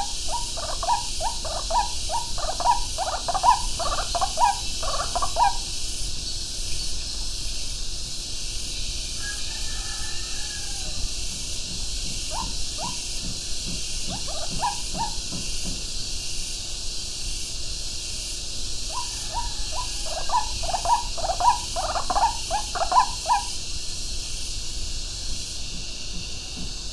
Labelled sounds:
White-breasted Waterhen (Amaurornis phoenicurus)
- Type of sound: song